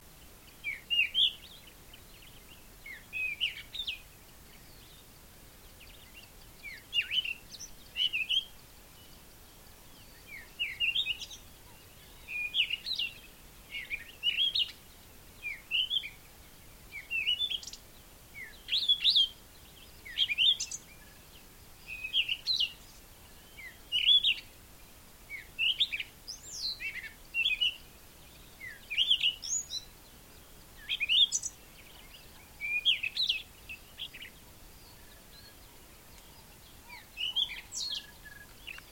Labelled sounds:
Cape Robin-Chat (Cossypha caffra)
- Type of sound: song
- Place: Overberg DC, Overberg District Municipality, Western Cape, South Africa
- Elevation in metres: 30
- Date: 2014-09-22 14:30